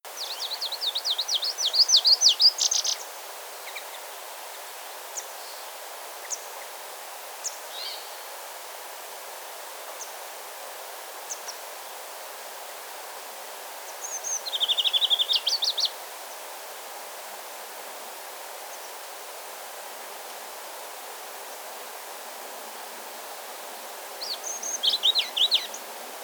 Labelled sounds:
Pallas's Leaf Warbler (Phylloscopus proregulus)
- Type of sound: song
- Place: Baikal Ringing Station, Tankhoy, Irkutsk, Russian Federation
- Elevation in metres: 440
- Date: 2018-05-15 08:44
- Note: Volume increase and high pass filter used